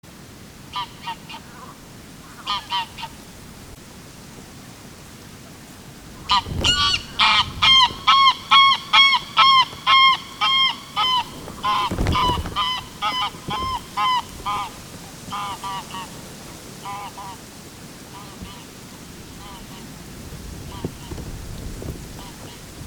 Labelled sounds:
Greylag Goose (Anser anser)
- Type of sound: flight call
- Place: Priyutnoye, Priyutnenskiy rayon, Respublika Kalmykiya, Russian Federation
- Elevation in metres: 20
- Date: 2017-04-13 23:00